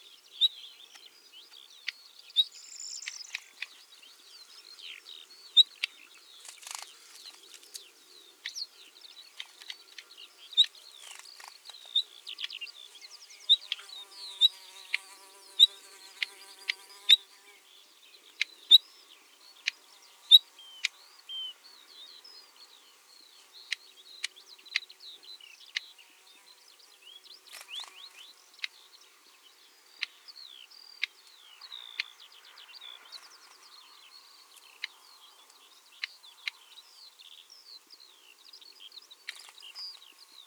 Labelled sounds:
Bluethroat (Luscinia svecica)